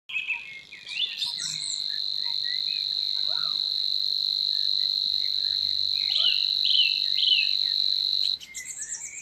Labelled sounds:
Savi's Warbler (Locustella luscinioides)
- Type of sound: song
- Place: Brandenburg (near Tauche), Brandenburg, Germany
- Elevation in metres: 40
- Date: 2017-04-17 05:26